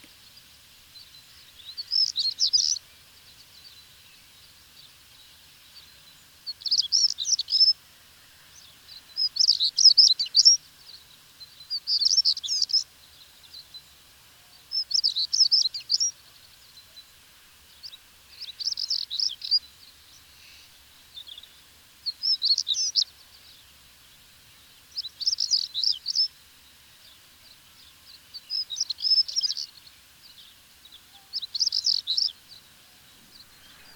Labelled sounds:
European Stonechat (Saxicola rubicola)
- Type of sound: song